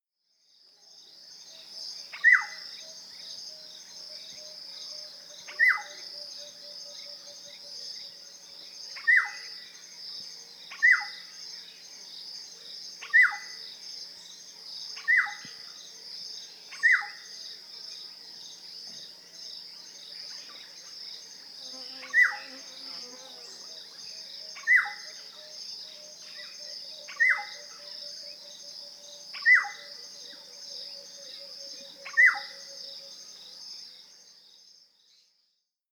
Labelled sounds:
Black-headed Oriole (Oriolus larvatus)
- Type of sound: song
- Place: Chitengo, Gorongosa, Sofala, Mozambique
- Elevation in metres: 40
- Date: 2020-02-17 06:05
- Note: High Pass Filter (24dB/250Hz)